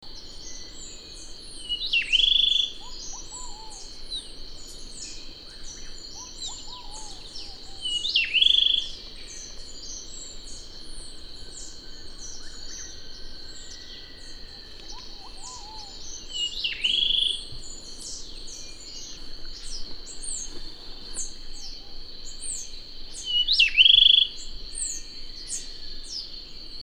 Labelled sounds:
Rufous-breasted Wren (Pheugopedius rutilus)
- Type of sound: song
- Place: Barinitas, Bolivar, Barinas, Venezuela
- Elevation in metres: 1400
- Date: 2009-02-21 07:00